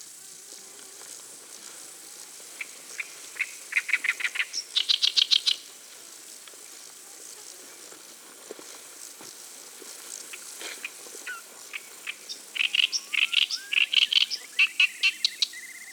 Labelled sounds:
Oriental Reed Warbler (Acrocephalus orientalis)
- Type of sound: song
- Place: Torma Lake, Buryatia, Russian Federation
- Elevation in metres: 550
- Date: 2019-06-24 10:30